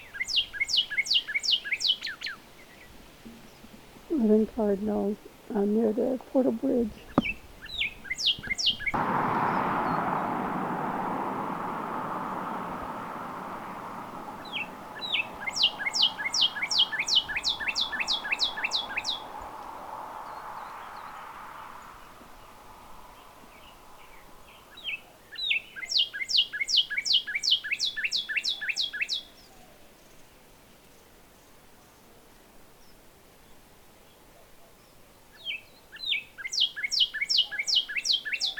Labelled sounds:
Northern Cardinal (Cardinalis cardinalis)
- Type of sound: song